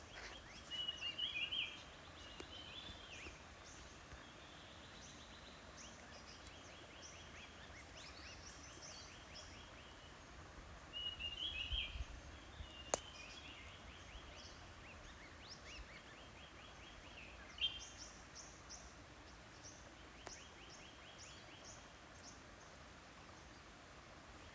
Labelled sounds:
Dusky Fulvetta (Schoeniparus brunneus)
- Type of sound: song
- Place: Panjia, Danzhou, Hainan, China
- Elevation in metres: 130
- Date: 2023-03-16 16:00